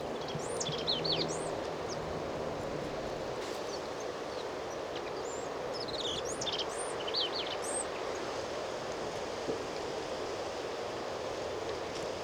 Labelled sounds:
European Crested Tit (Lophophanes cristatus)
- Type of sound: aberrant, odd song, song
- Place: Moisson, Yvelines, Île-de-France, France
- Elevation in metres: 30
- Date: 2021-03-07 08:00